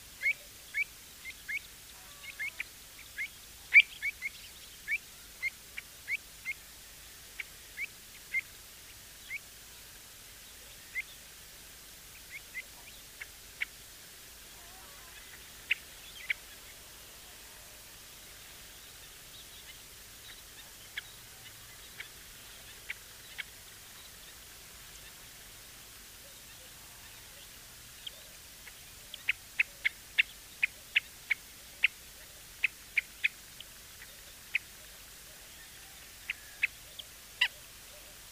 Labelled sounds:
Pied Avocet (Recurvirostra avosetta)
- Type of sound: call